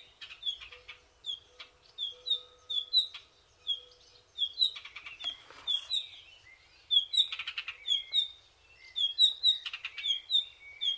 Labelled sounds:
Blue Rock Thrush (Monticola solitarius)
- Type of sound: alarm call